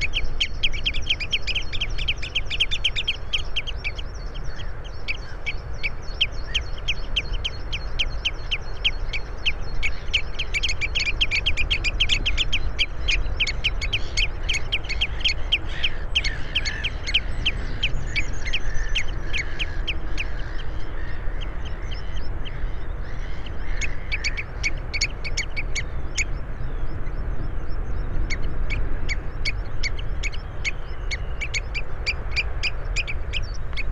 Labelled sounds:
Common Redshank (Tringa totanus)
- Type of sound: alarm call